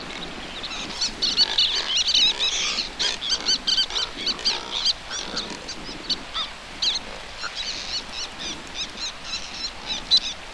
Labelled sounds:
Yellow-billed Tern (Sternula superciliaris)
- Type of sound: call
- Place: Laguna Unare, Anzoategui, Venezuela
- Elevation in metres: 0
- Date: 2002-08-04 09:00
- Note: ID certainty 100%. (Archiv. tape 159 side A track 43 seq. B)